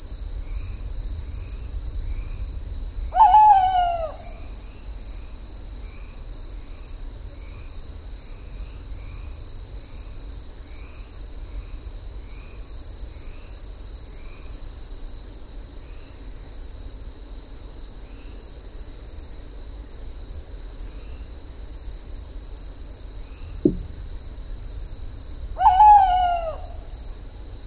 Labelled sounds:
Tawny Owl (Strix aluco)
- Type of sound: song
- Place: Bonrepos, Hautes-Pyrénées, Occitanie, France
- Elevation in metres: 500
- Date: 2018-06-01 22:00
- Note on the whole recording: Tascam DR05 - Wildtronics parabole - Audacity Normalisation -3db